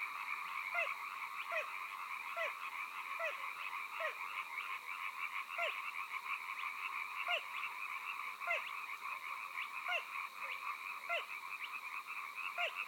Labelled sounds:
Little Crake (Zapornia parva)
- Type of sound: song